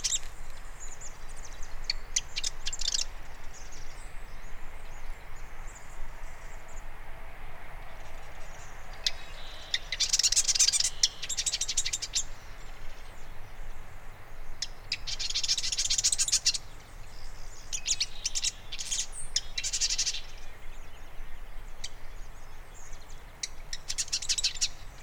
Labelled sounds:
Marsh Wren (Cistothorus palustris)